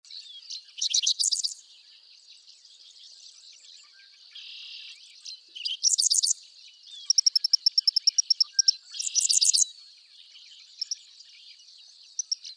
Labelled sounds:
Dickcissel (Spiza americana)
- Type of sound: song
- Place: Tallgrass Prairie Preserve, Pawhuska, Oklahoma, United States
- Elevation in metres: 300
- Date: 2023-05-08 06:12